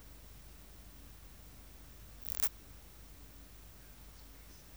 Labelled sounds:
Poecilimon turcicus
- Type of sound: calling song
- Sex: male
- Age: adult
- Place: Lesbos/Mytilini, Umg. Larissos (Kolpos Geras), Greece
- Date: 1994-05-05
- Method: studio recording
- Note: Filename: potr9403_125.wav; light: position-detection lamp; tape no.: R94-1; nach Fuehlerkontakt mit zweitem Maennchen